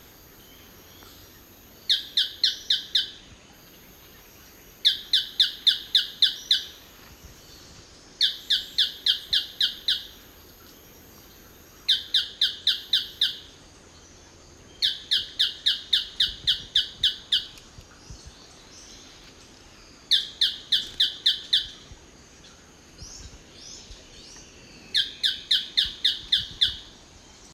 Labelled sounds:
Western Woodhaunter (Automolus virgatus)
- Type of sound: song